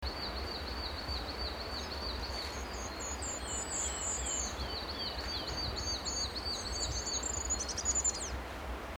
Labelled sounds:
Goldcrest (Regulus regulus)
- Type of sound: song
- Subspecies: tristis
- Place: Below Bolshoye Almatinskoye Ozero, Ile Alatau State National Park, Kazakhstan
- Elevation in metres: 2000
- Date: 2007-05-13 10:00
- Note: Distinctive Central Asian form